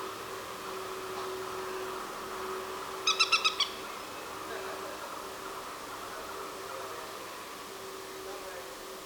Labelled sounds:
Common Moorhen (Gallinula chloropus)
- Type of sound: nocturnal flight call
- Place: Premià de Mar, Spain
- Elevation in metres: 0
- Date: 2021-05-07 23:00